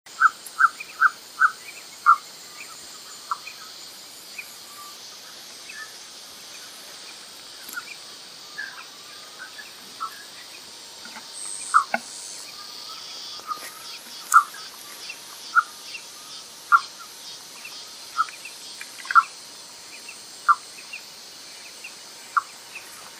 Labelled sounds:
Band-tailed Nighthawk (Nyctiprogne leucopyga)
- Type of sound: call
- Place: Fundação Bradesco, Formoso do Araguaia, Tocantins, Brazil
- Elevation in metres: 200
- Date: 2018-10-26 18:32